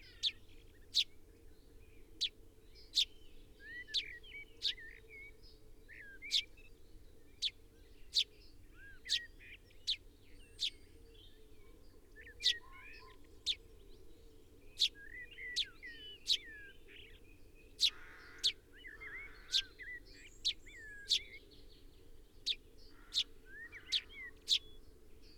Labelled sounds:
Eurasian Tree Sparrow (Passer montanus)
- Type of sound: call